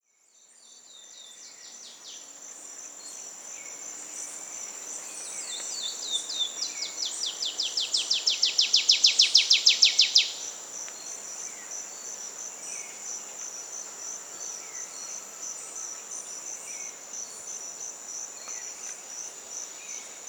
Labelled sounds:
Buff-rumped Warbler (Myiothlypis fulvicauda)
- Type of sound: song
- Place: Reserva Natural Cañon del Río Claro “ El Refugio”, Antioquia, Colombia
- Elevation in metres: 350
- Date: 2012-09-09 06:45